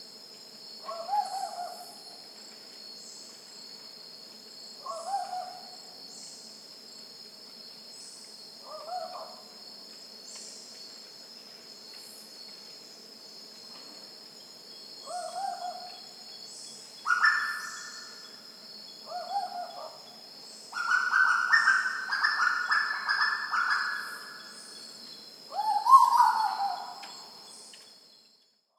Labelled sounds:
Black-billed Koel (Eudynamys melanorhynchus)
- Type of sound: call